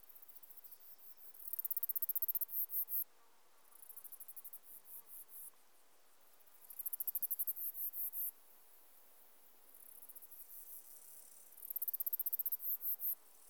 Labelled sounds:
Neocallicrania selligera
- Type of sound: calling song